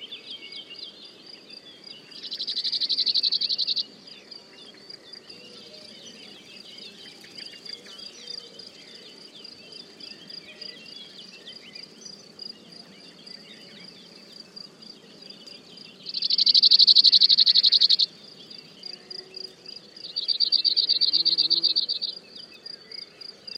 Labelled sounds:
Cirl Bunting (Emberiza cirlus)
- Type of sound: song